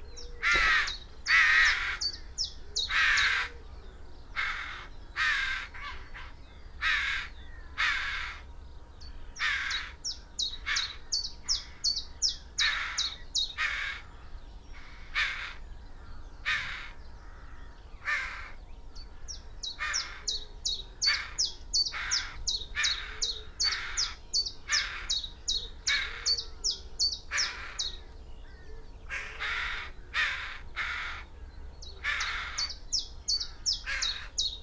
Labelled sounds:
Carrion Crow (Corvus corone)